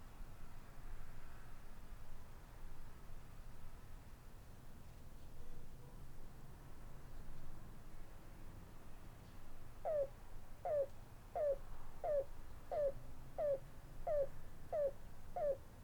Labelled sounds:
Yellow-billed Cuckoo (Coccyzus americanus)
- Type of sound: call